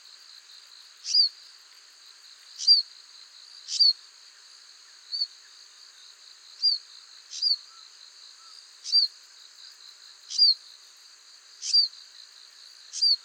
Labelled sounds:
Grey Bush Chat (Saxicola ferreus)
- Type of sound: call